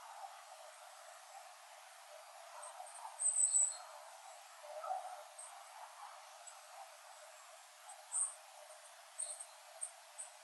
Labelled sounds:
Goldcrest (Regulus regulus)
- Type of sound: call